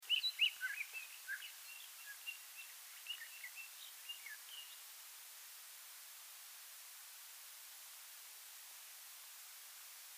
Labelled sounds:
Grey Thrasher (Toxostoma cinereum)
- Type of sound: song
- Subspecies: cinereum
- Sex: male
- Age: adult
- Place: N of Laguna Manuela, Ensenada, Baja California, Mexico
- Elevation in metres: 0
- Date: 2021-04-22 09:41
- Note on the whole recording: a fragment of a song then one complete song as mimid sp., then seen, then it sang medium-volume and then lower volume song from a 4 m perch on a tree yucca branch, flying down at the end; quality hugely variable, best after 1:28; subspecies cinereum (around start of intergrade zone with mearnsi)